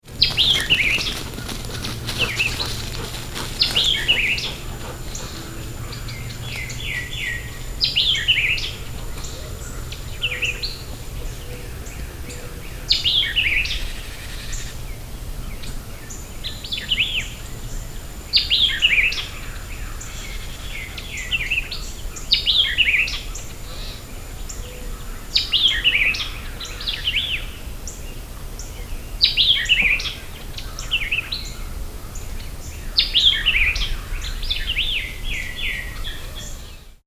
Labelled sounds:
White-eyed Vireo (Vireo griseus)
- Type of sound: call, song
- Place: Athens, Henderson County, Texas, United States
- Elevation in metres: 140
- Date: 2015-07-04 07:30
- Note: Continuous Hardwoods